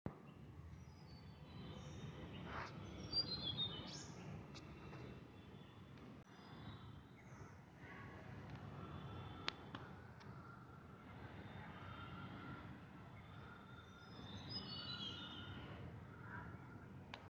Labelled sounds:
Tickell's Blue Flycatcher (Cyornis tickelliae)
- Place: Secunderabad, Hyderabad, Telangana, India
- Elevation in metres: 550
- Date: 2023-04-26 18:00
- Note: Heard this evening the sounds of this bird. Need help with id